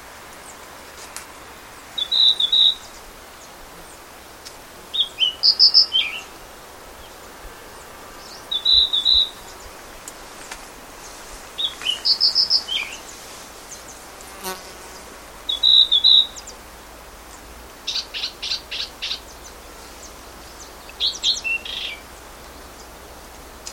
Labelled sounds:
Firethroat (Calliope pectardens)